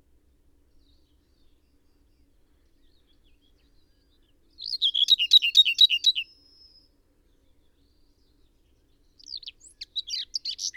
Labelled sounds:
Common Whitethroat (Curruca communis)